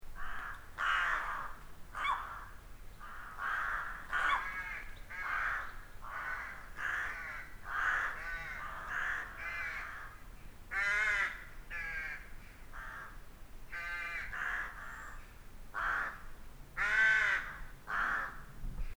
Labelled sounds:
Rook (Corvus frugilegus)
- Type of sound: call
- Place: Craven District (near Town Head), North Yorkshire, England, United Kingdom
- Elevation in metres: 190
- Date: 2022-03-24 10:30
- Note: Calls from birds at colony